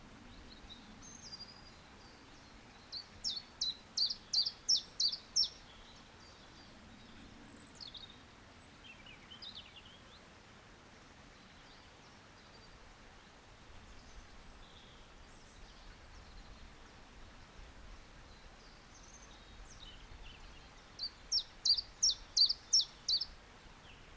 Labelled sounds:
Common Chiffchaff (Phylloscopus collybita)
- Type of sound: song
- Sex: male
- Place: Arrondissement d'Avranches (near Brécey), Manche, Normandy, France
- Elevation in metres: 30
- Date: 2022-03-27 11:30